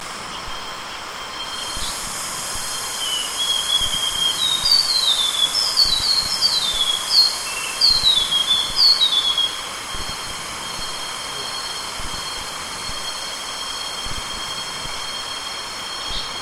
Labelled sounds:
Yellow-bellied Gerygone (Gerygone chrysogaster)
- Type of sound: song
- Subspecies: chrysogaster
- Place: Dabra, Southern Mamberamo basin, Papua, Indonesia
- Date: 2000-09-04 11:50